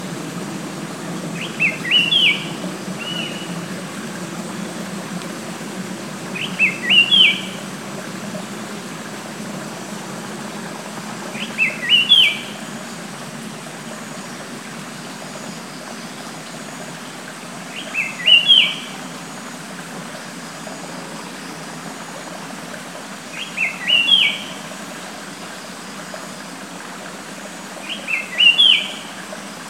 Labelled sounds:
White-chested Babbler (Pellorneum rostratum)
- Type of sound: song
- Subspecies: rostratum
- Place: Johor, Panti Forest Reserve, Malaysia
- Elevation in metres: 30
- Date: 2019-10-10 07:10
- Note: Same bird as in XC505506